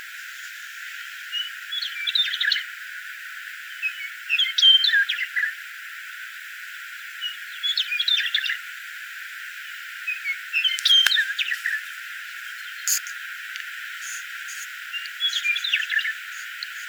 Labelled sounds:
Western Meadowlark (Sturnella neglecta)
- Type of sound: song
- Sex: male
- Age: adult
- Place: Bandon, Coos County, Oregon, United States
- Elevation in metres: 30
- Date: 2021-02-17 15:12